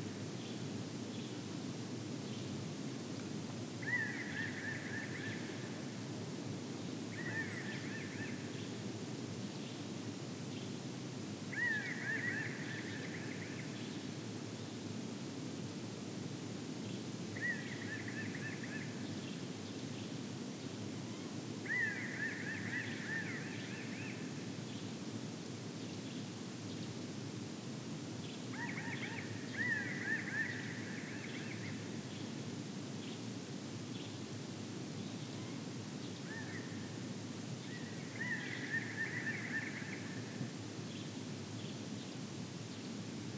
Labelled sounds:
Pinyon Jay (Gymnorhinus cyanocephalus)
- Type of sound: song